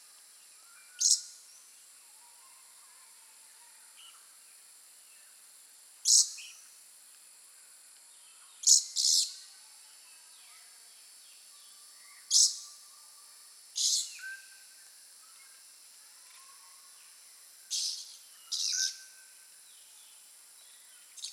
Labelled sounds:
Cardinal Lory (Pseudeos cardinalis)
- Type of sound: call